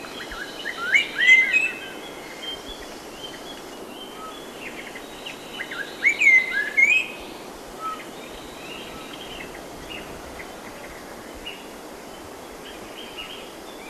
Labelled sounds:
Tanzanian Illadopsis (Illadopsis distans)
- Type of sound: song